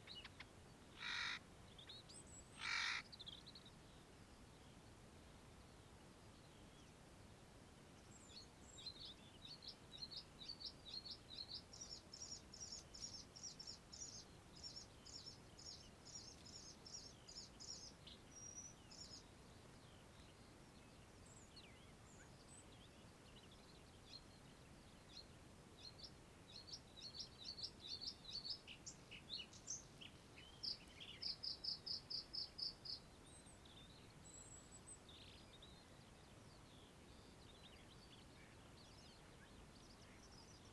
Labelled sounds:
Bluethroat (Luscinia svecica)
- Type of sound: song